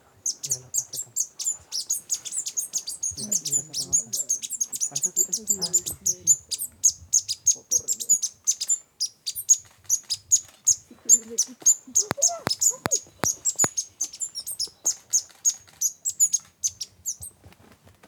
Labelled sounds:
Plushcap (Catamblyrhynchus diadema)
- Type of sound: song, fast song
- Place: Floresta de la sabana, Cerros de Torca, La Calera, Cundinamarca, Colombia
- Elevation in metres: 3000
- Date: 2020-12-19 08:30